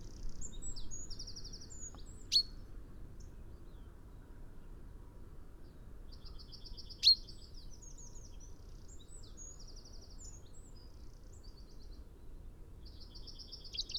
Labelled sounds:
Common Chaffinch (Fringilla coelebs)